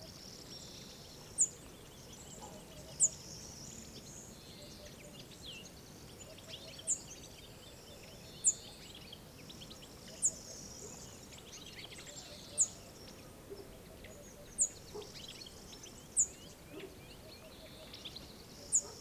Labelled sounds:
Cirl Bunting (Emberiza cirlus)
- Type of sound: alarm call